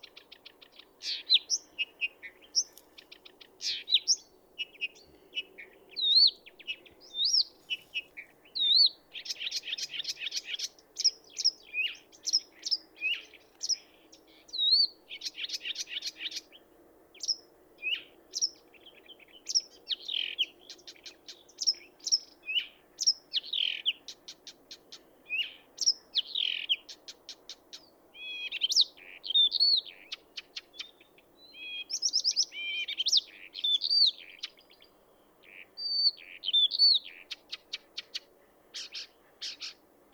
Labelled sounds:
Blyth's Reed Warbler (Acrocephalus dumetorum)
- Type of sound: song